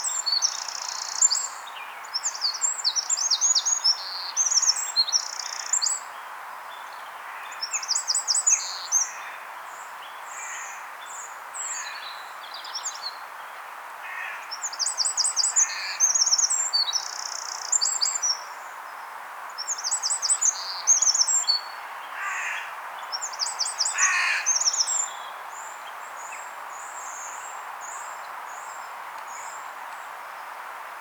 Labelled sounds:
Eurasian Wren (Troglodytes troglodytes)
- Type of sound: song